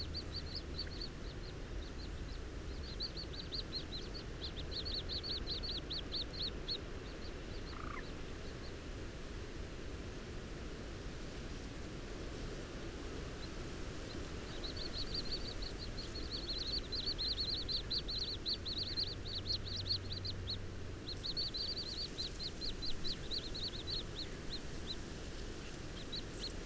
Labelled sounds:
Little Grebe (Tachybaptus ruficollis)